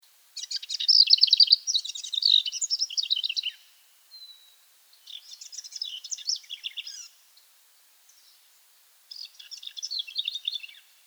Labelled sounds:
House Wren (Troglodytes aedon)
- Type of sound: call, subsong
- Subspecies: parkmanii
- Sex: male
- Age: adult
- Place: Leslie Canyon National Wildlife Refuge, Cochise County, Arizona, United States
- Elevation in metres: 1400
- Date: 2022-10-10 07:45
- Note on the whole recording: migrating or possibly wintering bird; subsong?